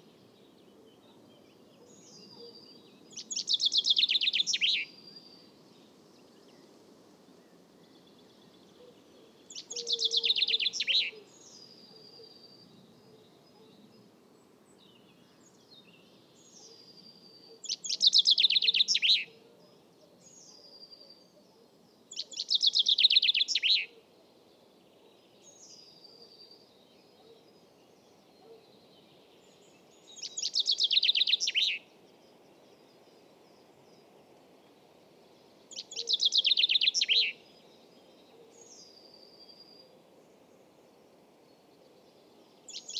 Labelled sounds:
Common Chaffinch (Fringilla coelebs)
- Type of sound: song